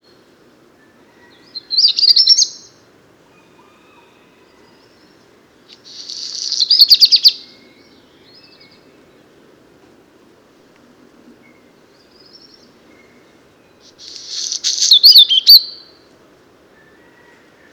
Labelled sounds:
Black Redstart (Phoenicurus ochruros)
- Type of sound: song
- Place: Moraleja de Mata Cabras, Avila Province, Spain
- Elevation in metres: 800
- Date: 2013-03-30 05:30